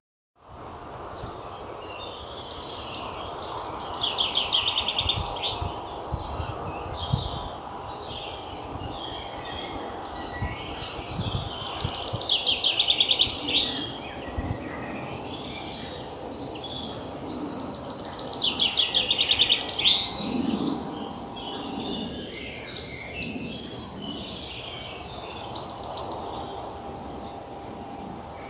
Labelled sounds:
Coal Tit (Periparus ater)
- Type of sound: call
- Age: adult
- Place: Mishagen, Brasschaat, Belgium
- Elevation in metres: 20
- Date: 2019-04-19